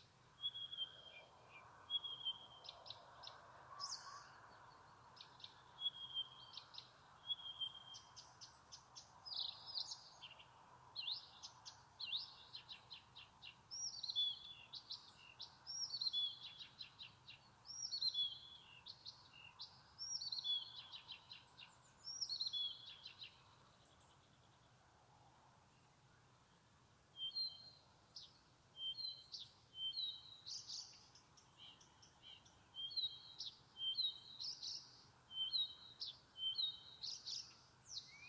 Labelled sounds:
Blyth's Reed Warbler (Acrocephalus dumetorum)
- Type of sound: song